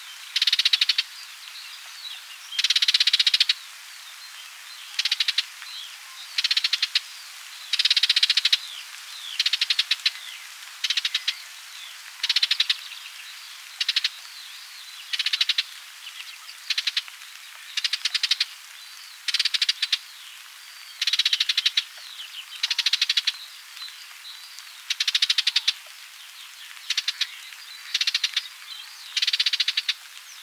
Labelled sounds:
Barred Warbler (Curruca nisoria)
- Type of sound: alarm call, call
- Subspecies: nisoria
- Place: Kuligow, Mazowieckie region, Poland
- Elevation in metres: 90
- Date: 2012-05-12 13:02